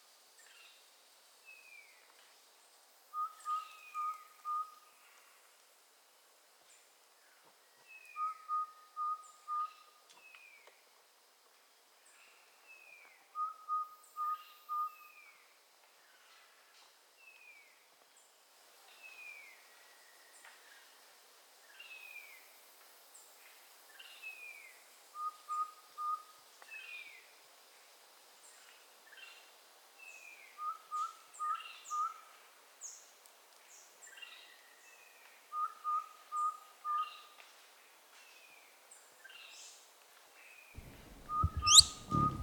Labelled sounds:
Subtropical Pygmy Owl (Glaucidium parkeri)
- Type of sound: song